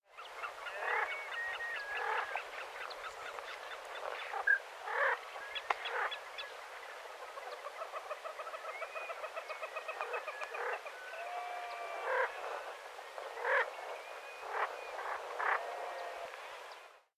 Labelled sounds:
Yellow-billed Pintail (Anas georgica)
- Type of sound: call
- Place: Junin Lake, Junín, Peru
- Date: 2008-08-01 08:00
- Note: ID certainty 100%. (Archiv. tape 535 side A track 62 seq. A)